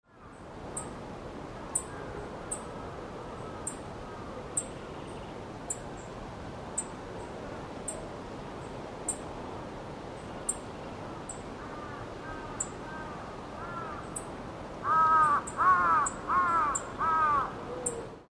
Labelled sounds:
Black-faced Bunting (Emberiza spodocephala)
- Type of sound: alarm call, call
- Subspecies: personata
- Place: Peschanskoe, Anivskii, Sakhalin Oblast, Russian Federation
- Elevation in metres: 0
- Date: 2013-07-14 12:00